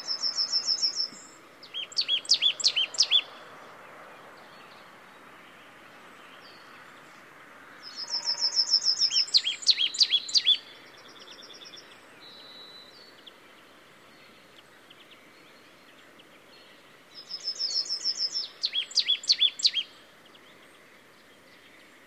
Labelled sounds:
Marsh Tit (Poecile palustris)
- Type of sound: song